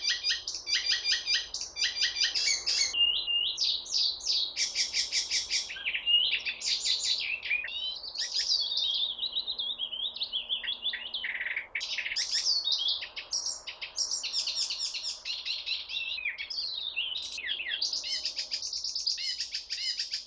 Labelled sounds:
Icterine Warbler (Hippolais icterina)
- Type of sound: song